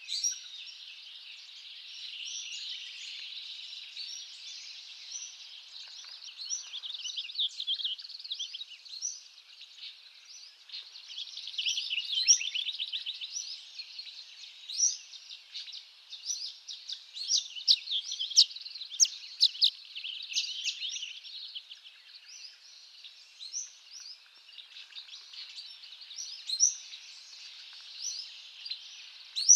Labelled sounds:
Cordilleran Flycatcher (Empidonax occidentalis)
- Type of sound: call